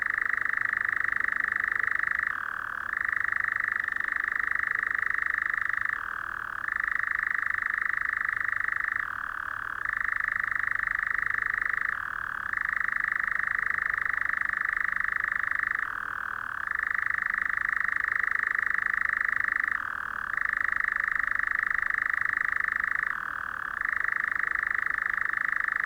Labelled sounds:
European Nightjar (Caprimulgus europaeus)